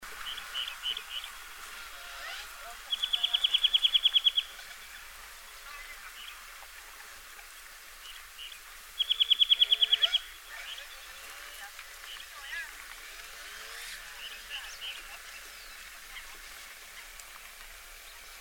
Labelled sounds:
Reed Parrotbill (Calamornis heudei)
- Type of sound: song
- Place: Dongtan Nature Reserve, Chongming Island, Jiangsu Province, China
- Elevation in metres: 0
- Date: 2021-12-15 10:00